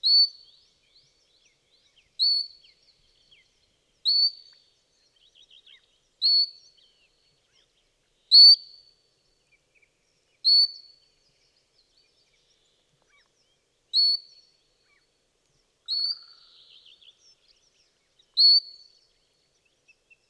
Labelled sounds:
Great Grey Shrike (Lanius excubitor)
- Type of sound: song